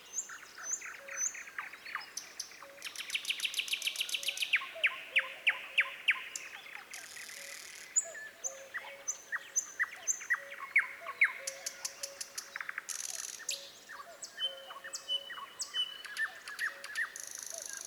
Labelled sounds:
Thrush Nightingale (Luscinia luscinia)
- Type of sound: song